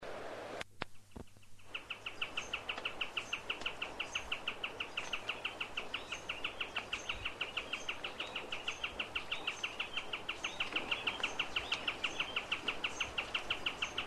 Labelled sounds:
White-crowned Tapaculo (Scytalopus atratus)
- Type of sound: song
- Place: Gocta, near Chachapoyas, Amazonas, Peru
- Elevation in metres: 1900
- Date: 2006-05-26 09:00
- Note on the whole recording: ID confirmed by Niels Krabbe - so-called Peruvian White-crowned-